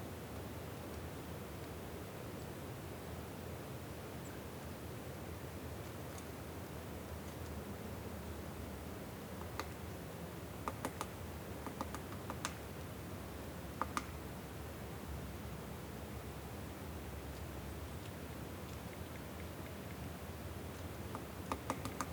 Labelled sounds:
Great Spotted Woodpecker (Dendrocopos major)
- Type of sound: foraging sound